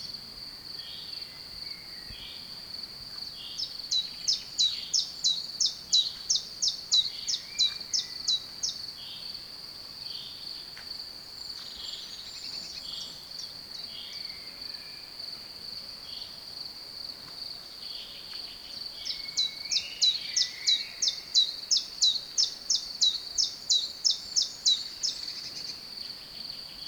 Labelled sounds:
Common Chiffchaff (Phylloscopus collybita)
- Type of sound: song